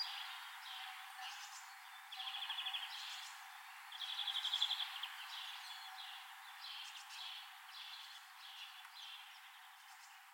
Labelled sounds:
European Greenfinch (Chloris chloris)